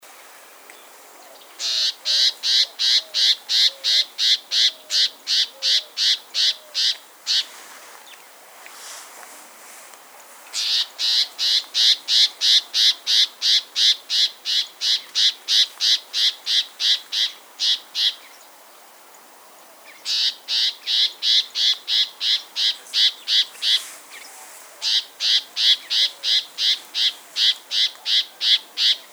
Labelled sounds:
Golden Vireo (Vireo hypochryseus)
- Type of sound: call
- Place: Monte Alban, Oaxaca, Mexico
- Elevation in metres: 1900
- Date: 2015-01-29 07:30